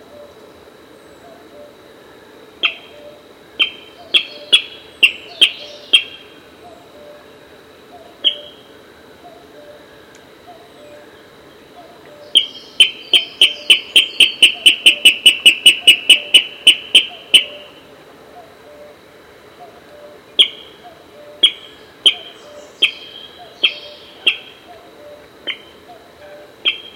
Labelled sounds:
Water Rail (Rallus aquaticus)
- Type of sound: call